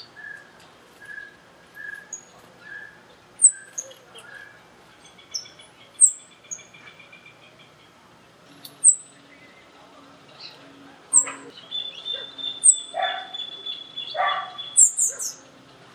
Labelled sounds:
Blue Dacnis (Dacnis cayana)
- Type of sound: call